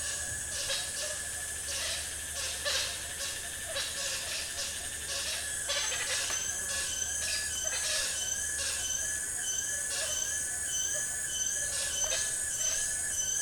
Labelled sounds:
Visayan Hornbill (Penelopides panini)
- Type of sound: call